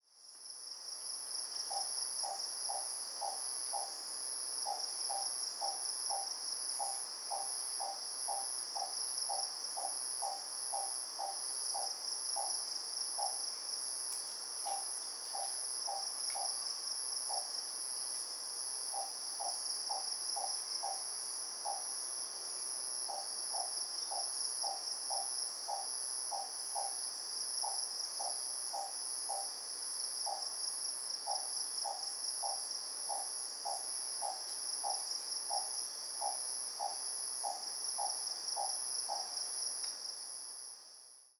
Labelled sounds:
Large-tailed Nightjar (Caprimulgus macrurus)
- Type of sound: call
- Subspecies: bimaculatus
- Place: BirdLife International (Asia) Office, Singapore
- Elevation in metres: 10
- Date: 2022-03-17 19:30